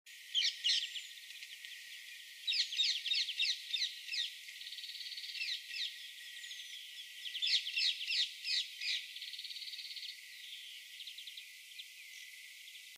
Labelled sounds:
Rose-ringed Parakeet (Psittacula krameri)
- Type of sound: call, flight call
- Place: parque del alamillo, sevilla, andalucía, Spain
- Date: 2015-03-14